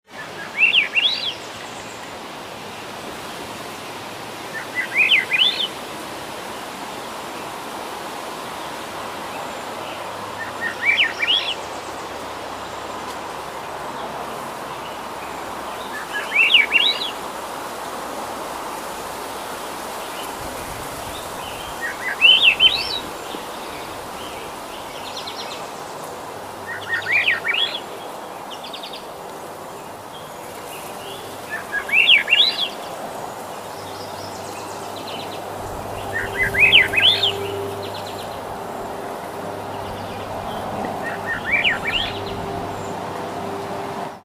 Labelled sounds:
Swainson's Thrush (Catharus ustulatus)
- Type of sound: song
- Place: Camano Island, Island County, Washington, United States
- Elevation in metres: 0
- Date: 2018-05-28 17:30
- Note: knew of this location from previous visit. had thought species was nearby. used song to flush for species tracking and verification, bird then seen. both calls hear and song for close to 15 minutes. Yellow warbler, american goldfinch, purple finch and black-headed grosbeak all nearby singing / calls Used Zoom H4N with wind screen and built in dual mics, hand held, true stereo